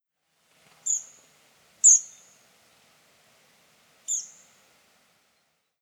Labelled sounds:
Tree Pipit (Anthus trivialis)
- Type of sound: flight call
- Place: Djäkneböle, Umeå, Västerbottens län, Sweden
- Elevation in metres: 40
- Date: 2021-08-10 17:00